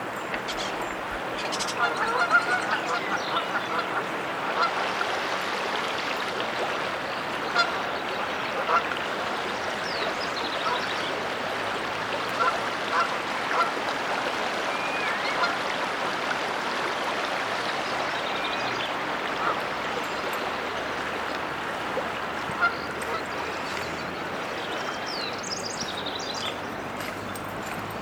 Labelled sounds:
Canada Goose (Branta canadensis)
- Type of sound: call
- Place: CR 63rd at St. Vrain River, Boulder County, Colorado, United States
- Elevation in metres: 1600
- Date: 2017-05-04 8:00
- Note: Several Geese were sitting in the river calling to each other